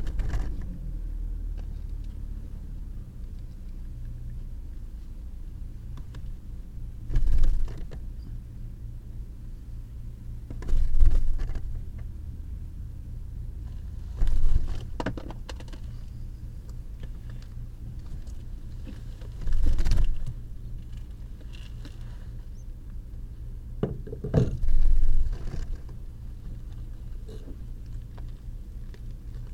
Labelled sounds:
Mangrove Warbler (Setophaga petechia)
- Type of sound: call